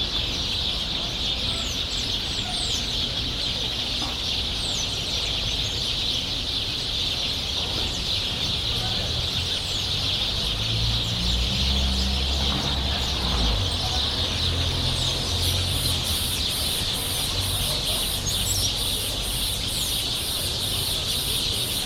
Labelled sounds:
House Sparrow (Passer domesticus)
- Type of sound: call